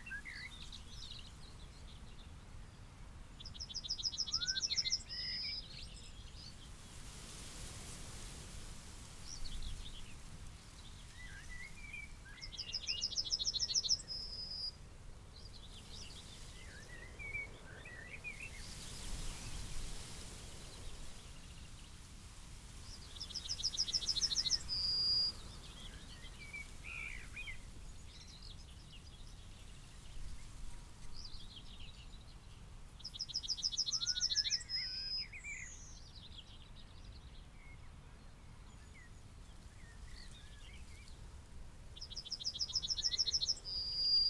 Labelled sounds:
Common Whitethroat (Curruca communis)
- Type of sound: song